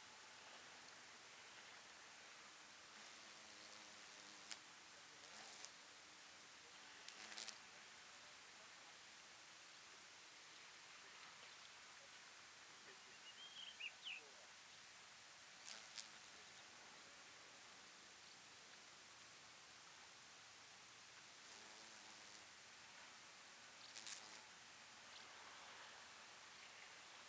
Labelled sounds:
Blue Rock Thrush (Monticola solitarius)